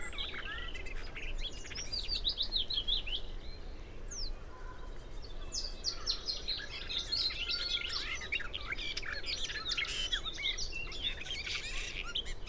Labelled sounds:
Garden Warbler (Sylvia borin)
- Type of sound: song
- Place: Portlick, Ireland
- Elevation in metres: 40
- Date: 2021-05-22 13:00